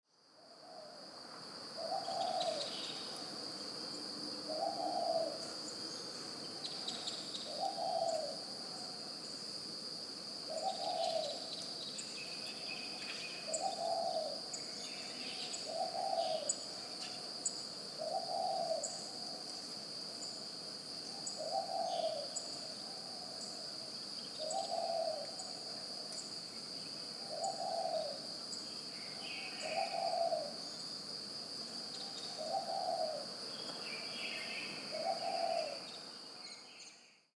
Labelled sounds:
Yellow-browed Bunting (Emberiza chrysophrys)
- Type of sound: call, flight call
- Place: Tianlin Community, Shanghai, China
- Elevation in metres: 10
- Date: 2022-10-01 05:59
- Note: Unattended recording in urban habitat. The ID of call issued by unseen Emberiza ssp. is often a difficult problem. This recording is most likely to be ID as Emberiza chrysophrys based on the following characters on the sonogram: a single note consists of 2 V-shaped components, this is a consistent character appears in chrysophrys (see e.g. XC485799). But Anon Torimi found it cannot be diagnostic, sometimes the presence of 2 components is seen in Emberiza spodocephala (see e.g. XC521759, 2 V-shaped components, higher frequency than chrysophrys, this may be used to distinguish). through the frequency analysis, the strength of 2 components is basically even (see e.g. XC485058), some recordings may not be so typical due to the source distance, noise interference, recording quality... just like this one, but in the clearest notes (00:13,00:16,00:17), the 2 components are almost even. Emberiza variabilis (see e.g. XC286333) and tristrami (see e.g. XC355979) also have 2 components (but different shape), the lower part is stronger than upper part in most cases. typical call of chrysophrys has a frequency around 8 kHz (see e.g. XC485058, XC750937), but it varies (see e.g. XC485795, XC485794, lower frequency and more discrete than other cases). This recording may be closer to the latter situation. In conclusion, based on personal observations and discussions with Anon Torimi (see Forum topic 52691, Forum topic 52692) the ID of Emberiza chrysophrys is supposed. If you are interested, please join the discussion